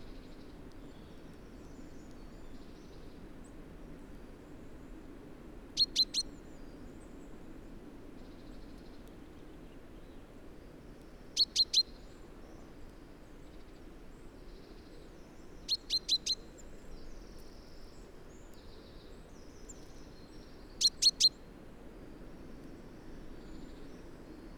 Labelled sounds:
Great Tit (Parus major)
- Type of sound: call